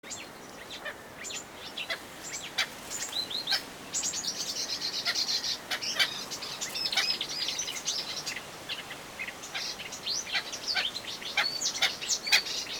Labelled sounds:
Marsh Warbler (Acrocephalus palustris)
- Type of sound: song
- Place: Cheboksary, gorod Cheboksary, Республика Чувашская - Чувашия, Russian Federation
- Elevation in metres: 190
- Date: 2015-06-05 10:00